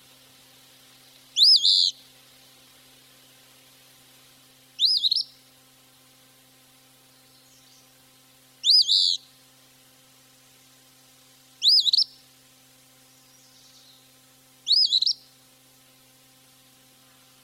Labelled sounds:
Alder Flycatcher (Empidonax alnorum)
- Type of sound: song